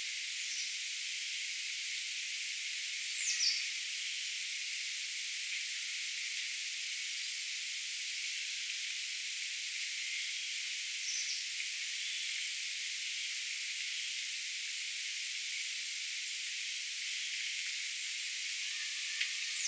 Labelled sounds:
European Crested Tit (Lophophanes cristatus)
- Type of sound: call